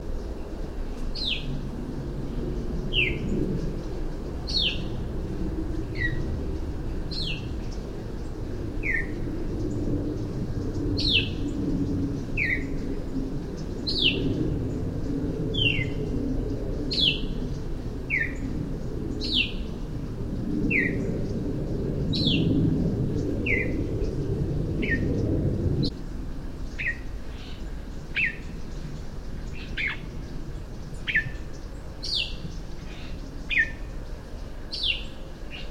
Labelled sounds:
Blue Mockingbird (Melanotis caerulescens)
- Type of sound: song
- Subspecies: caerulescens
- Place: Mx, Distrito Federal, Lomas de Bezares, Calle Colina, Mexico
- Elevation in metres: 2400
- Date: 2015-11-01 08:30